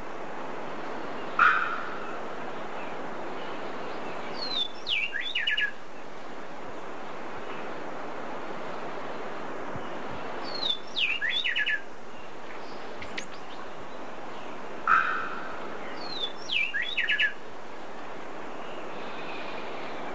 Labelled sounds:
Rufous-breasted Wren (Pheugopedius rutilus)
- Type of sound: song